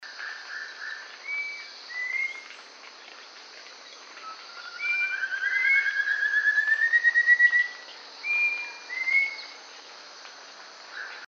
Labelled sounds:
Visayan Blue Fantail (Rhipidura samarensis)
- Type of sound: song
- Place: Trail to plateau, Samar National Park HQ, Eastern Visayas, Philippines
- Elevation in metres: 260
- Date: 2020-02-23 09:59